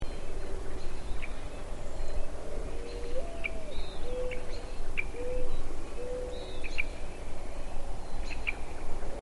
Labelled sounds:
Mourning Dove (Zenaida macroura)
- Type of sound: song
- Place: Carman Valley, Sierra County, California, United States
- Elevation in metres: 1500
- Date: 2012-06-19 06:44
- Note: Typical coo